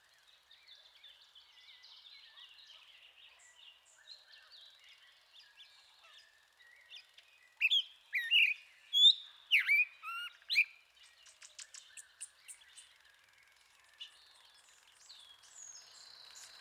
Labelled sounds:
Curve-billed Thrasher (Toxostoma curvirostre)
- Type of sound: song